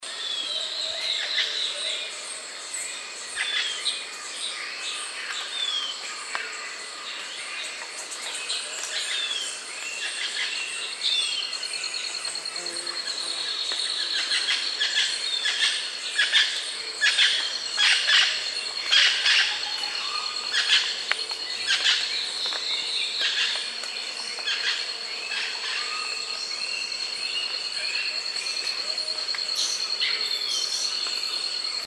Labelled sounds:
Scaly-headed Parrot (Pionus maximiliani)
- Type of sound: flight call
- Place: Paratí. Patrimônio, Brazil
- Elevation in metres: 50
- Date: 2003-11-10 06:14
- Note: over humid forest